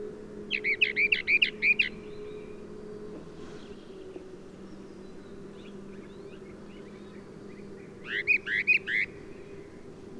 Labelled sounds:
Western Orphean Warbler (Curruca hortensis)
- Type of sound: song